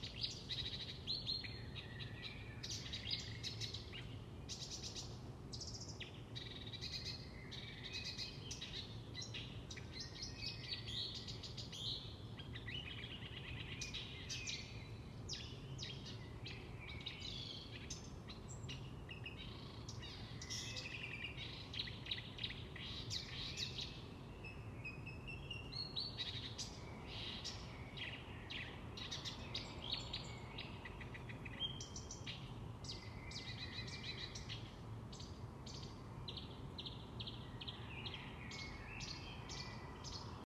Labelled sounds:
Marsh Warbler (Acrocephalus palustris)
- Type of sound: song